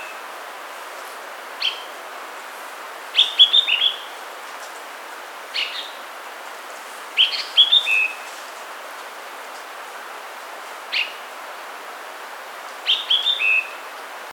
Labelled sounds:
Chestnut Bulbul (Hemixos castanonotus)
- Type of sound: song